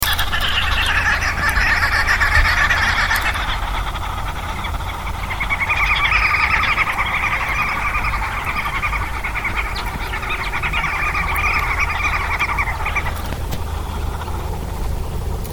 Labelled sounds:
Violet Wood Hoopoe (Phoeniculus damarensis)
- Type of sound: group duetting
- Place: Halali, Etosha, Namibia
- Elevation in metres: 700